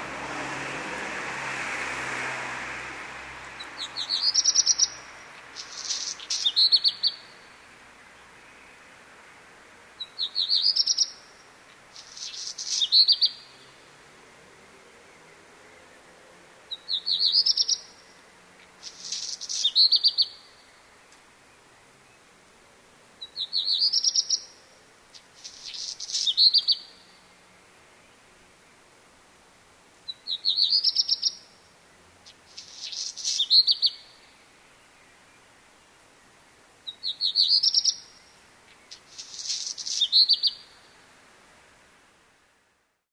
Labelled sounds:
Black Redstart (Phoenicurus ochruros)
- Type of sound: song